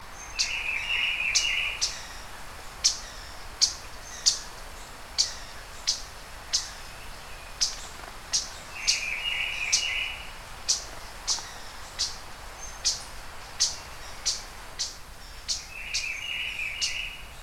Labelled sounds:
Buff-throated Warbling Finch (Microspingus lateralis)
- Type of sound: call
- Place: Algulhas Negras road, Rio de Janeiro, Brazil
- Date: 2004-07-30 17:00
- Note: ID certainty 100%. (Archiv. tape 328 side A track 34 seq. A)